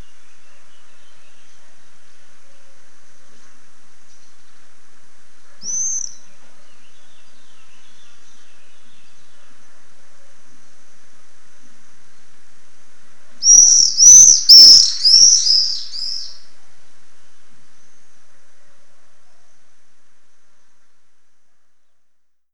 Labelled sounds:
Common Swift (Apus apus)
- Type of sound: flight call